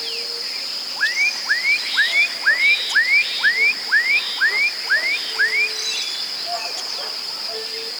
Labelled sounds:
Black-capped Donacobius (Donacobius atricapilla)
- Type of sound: call
- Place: Campo Mourão, Paraná, Brazil
- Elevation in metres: 650
- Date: 2015-11-05 07:00